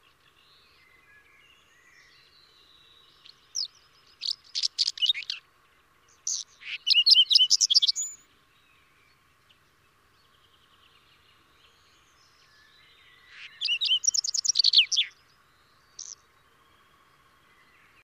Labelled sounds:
Whinchat (Saxicola rubetra)
- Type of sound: song